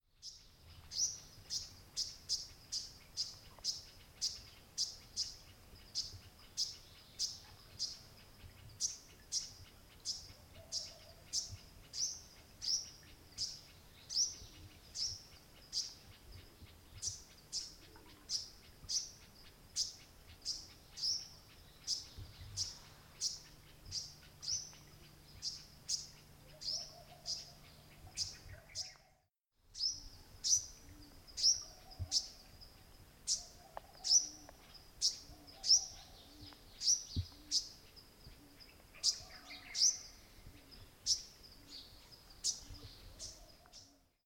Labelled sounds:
Purple Sunbird (Cinnyris asiaticus)
- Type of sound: call
- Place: Wadi Shis, Oman
- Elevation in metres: 320
- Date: 2020-03-18 07:00
- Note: Male calling from small tree on edge of steep wadi. Two cuts of same bird taken in quick succession